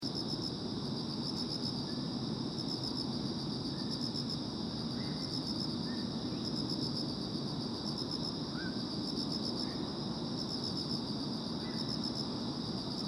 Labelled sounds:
Black-crowned Night Heron (Nycticorax nycticorax)
- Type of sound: flight call, nocturnal flight call
- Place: Olympic Forest Park, Beijing, China
- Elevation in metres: 40
- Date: 2022-08-06 04:30